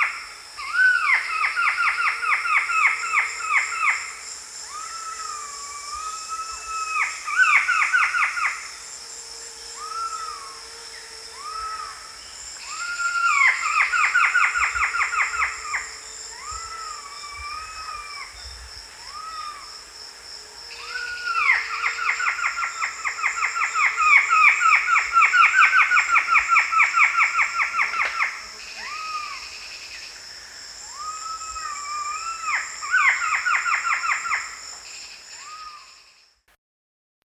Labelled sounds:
Pavonine Quetzal (Pharomachrus pavoninus)